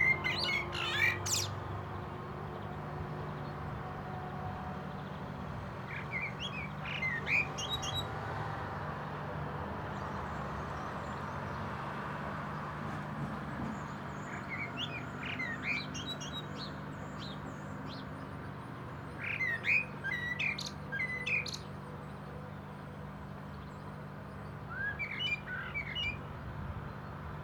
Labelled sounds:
Common Blackbird (Turdus merula)